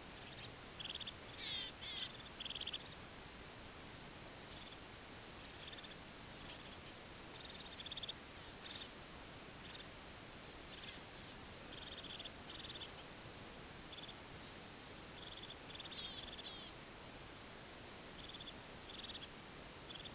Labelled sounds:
Willow Tit (Poecile montanus)
- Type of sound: call